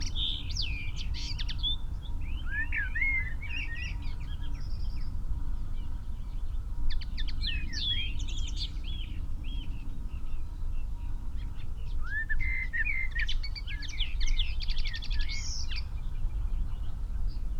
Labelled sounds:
Song Thrush (Turdus philomelos)
- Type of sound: song